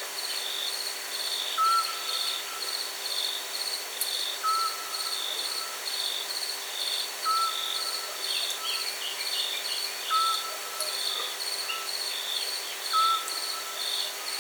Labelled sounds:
Eurasian Scops Owl (Otus scops)
- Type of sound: song